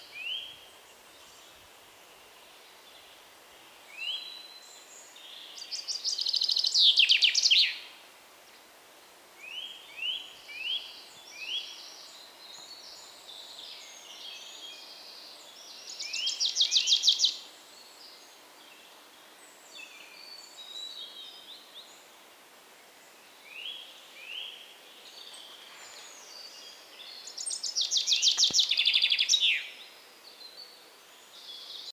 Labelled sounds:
Common Chaffinch (Fringilla coelebs)
- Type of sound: song